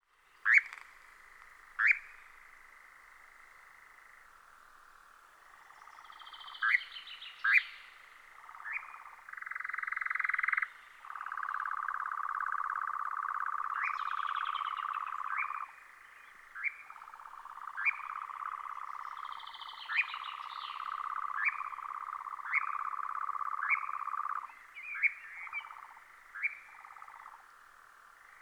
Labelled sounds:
European Nightjar (Caprimulgus europaeus)
- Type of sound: call, song
- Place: Tierra de Pinares (near Olmedo), Valladolid, Castilla y León, Spain
- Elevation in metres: 750
- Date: 2021-06-05 21:00